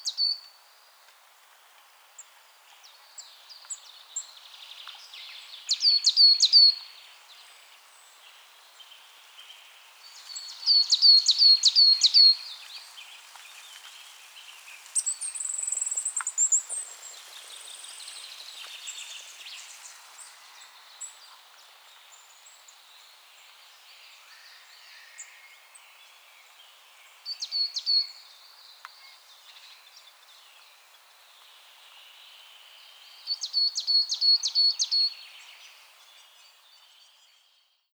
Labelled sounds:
Coal Tit (Periparus ater)
- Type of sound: song